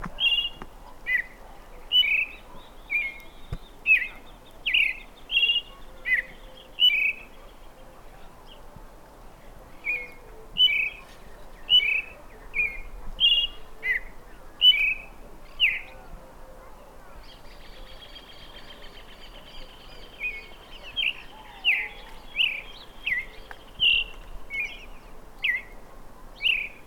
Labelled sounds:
Creamy-bellied Thrush (Turdus amaurochalinus)
- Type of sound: song
- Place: Bosque de los Constituyentes, Rosario, Argentina
- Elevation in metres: 20
- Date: 2022-09-03 18:05